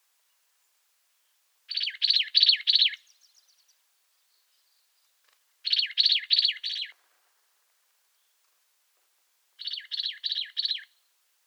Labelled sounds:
Juniper Titmouse (Baeolophus ridgwayi)